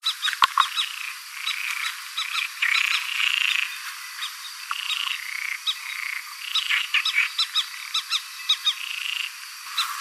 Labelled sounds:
Little Owl (Athene noctua)
- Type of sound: alarm call
- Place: Córdoba, Córdoba, Andalusia, Spain
- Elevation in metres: 90
- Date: 2014-05-08 22:00